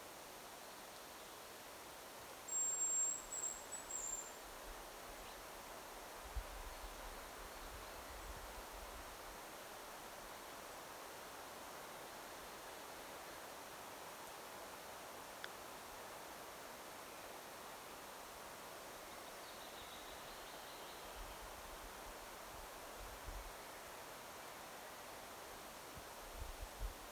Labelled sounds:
Hazel Grouse (Tetrastes bonasia)
- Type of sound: song